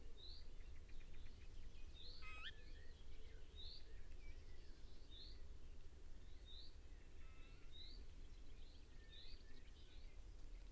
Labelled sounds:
Common Whitethroat (Curruca communis)
- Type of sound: call
- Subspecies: communis
- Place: Ryedale District, (near Helperthorpe), North Yorkshire, England, United Kingdom
- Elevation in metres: 80
- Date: 2020-06-17 07:14